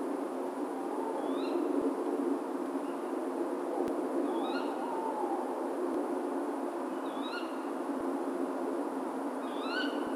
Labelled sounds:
Tawny Owl (Strix aluco)